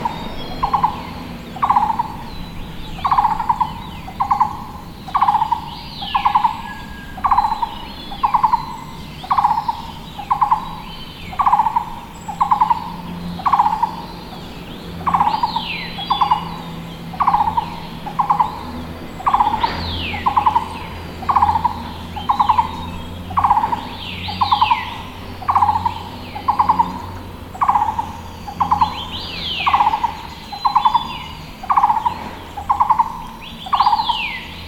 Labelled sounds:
Taiwan Barbet (Psilopogon nuchalis)
- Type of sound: song
- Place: Dasyueshan road, Heping District, Taiwan
- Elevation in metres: 1500
- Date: 2015-03-30 08:00